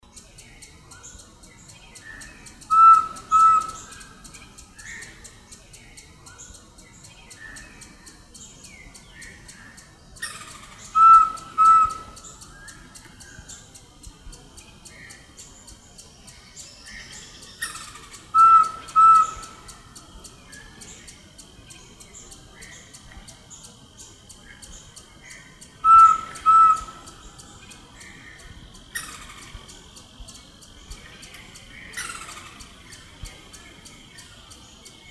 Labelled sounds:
East Brazilian Pygmy Owl (Glaucidium minutissimum)
- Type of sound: song
- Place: Boa Nova wet forest, Bahia, Brazil
- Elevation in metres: 800
- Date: 2014-12-05 12:00